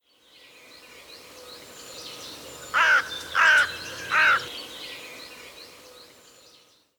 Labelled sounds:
Hooded Crow (Corvus cornix)
- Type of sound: call
- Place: Sant'Ambrogio di Valpolicella, Verona, Veneto, Italy
- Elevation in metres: 150
- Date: 2013-04-14 10:00